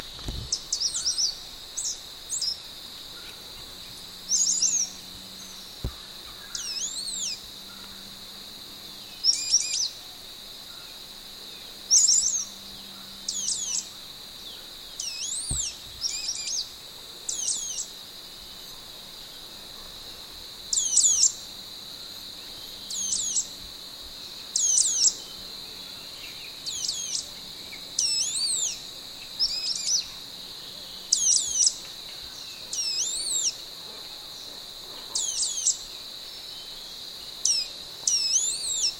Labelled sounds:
Sumba Myzomela (Myzomela dammermani)
- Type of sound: call, song
- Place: Sumba - forest patch km 51, Indonesia
- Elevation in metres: 650
- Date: 2015-07-07 10:30